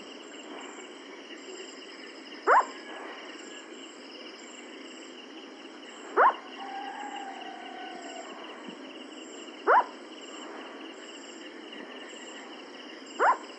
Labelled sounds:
Indian Scops Owl (Otus bakkamoena)
- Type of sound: song